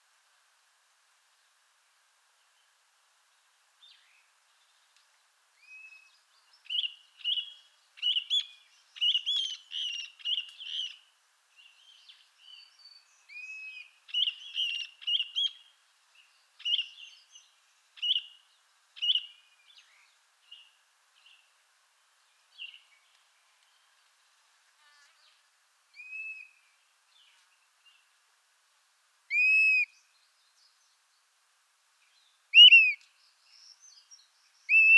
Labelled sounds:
Dusky-capped Flycatcher (Myiarchus tuberculifer)
- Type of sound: call